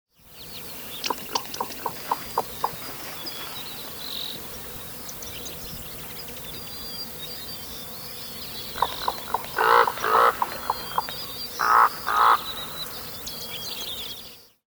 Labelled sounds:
Northern Raven (Corvus corax)
- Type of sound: flight call
- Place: Pamo Valley, Ramona, San Diego County, California, United States
- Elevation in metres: 300
- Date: 2021-04-08 08:17